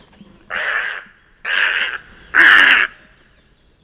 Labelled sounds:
Little Egret (Egretta garzetta)
- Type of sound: alarm call
- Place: Lago di Perotto, Magliano in Toscana, Grosseto, Italy
- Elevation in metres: 80
- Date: 2008-04-14